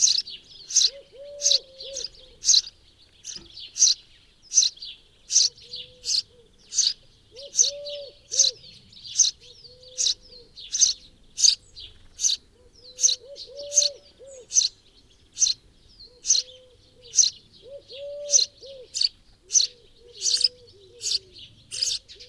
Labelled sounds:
Eurasian Tree Sparrow (Passer montanus)
- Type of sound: call